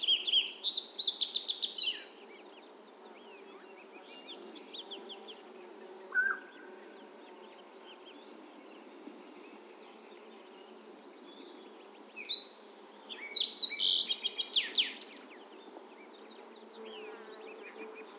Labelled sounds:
Mountain Quail (Oreortyx pictus)
- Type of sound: call